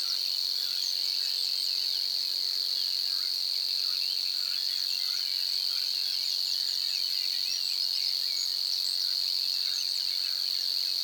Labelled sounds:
Savi's Warbler (Locustella luscinioides)